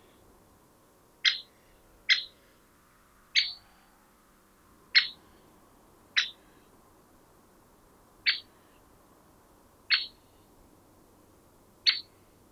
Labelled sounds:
Eurasian Three-toed Woodpecker (Picoides tridactylus)
- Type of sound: call